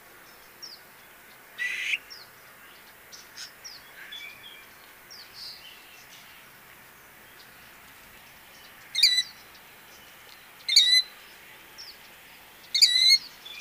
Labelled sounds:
Common Starling (Sturnus vulgaris)
- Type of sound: song